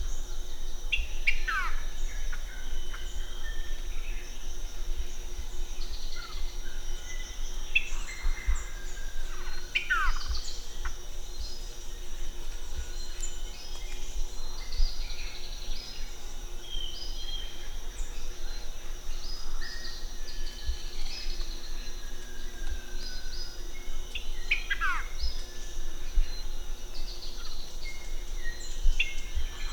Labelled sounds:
Brown Illadopsis (Illadopsis fulvescens)
- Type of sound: call
- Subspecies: ugandae
- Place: Makerere University Biological Field Station, Kyenjojo, Western Region, Uganda
- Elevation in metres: 1500
- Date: 2013-03-01 07:00
- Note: Same individual at XC137081